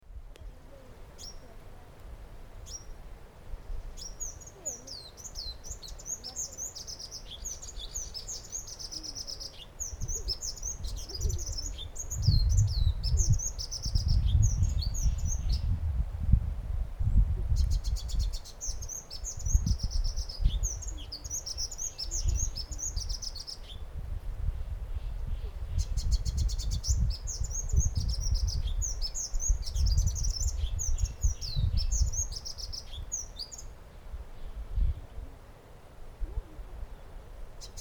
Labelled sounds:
Forest Double-collared Sunbird (Cinnyris fuelleborni)
- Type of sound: song
- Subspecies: bensoni
- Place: Zomba plateau, Malawi
- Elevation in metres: 1600
- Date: 2009-04-26 12:00
- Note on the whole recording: Often lumped with Eastern Double-collared Sunbird (C. mediocris)